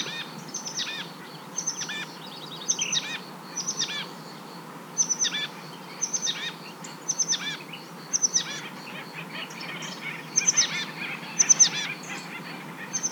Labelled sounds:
Oak Titmouse (Baeolophus inornatus)